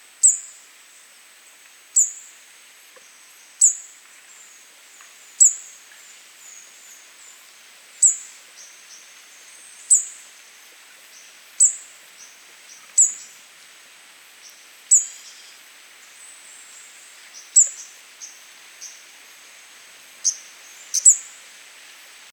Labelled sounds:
Orange-bellied Flowerpecker (Dicaeum trigonostigma)
- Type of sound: call